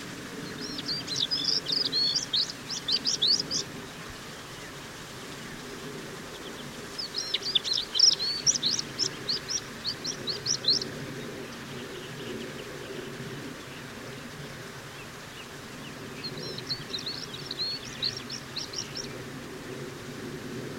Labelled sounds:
European Stonechat (Saxicola rubicola)
- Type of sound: song